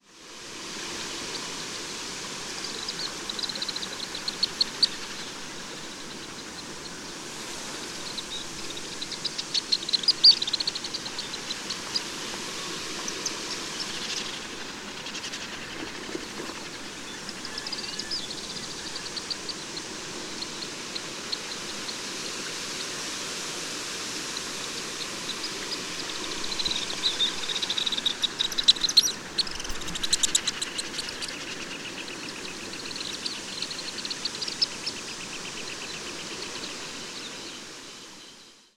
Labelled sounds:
American Black Swift (Cypseloides niger)
- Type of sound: call
- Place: Parque Natural Mexiquillo, Durango, Mexico
- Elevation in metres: 2600
- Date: 2015-06-04 07:30
- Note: Up to 14 Black Swifts foraging near the waterfall